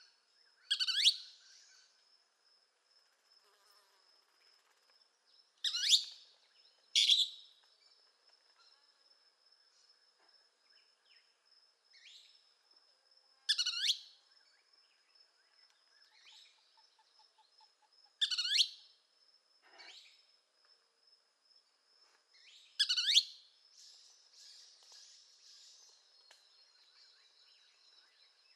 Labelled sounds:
Thick-billed Kingbird (Tyrannus crassirostris)
- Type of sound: call